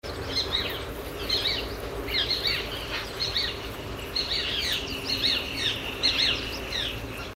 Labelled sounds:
Shikra (Accipiter badius)
- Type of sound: call
- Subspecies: poliopsis
- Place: Sultanpur Bird Sanctuary, India
- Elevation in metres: 220
- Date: 2012-11-02 13:00
- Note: In the scattered trees near the jheel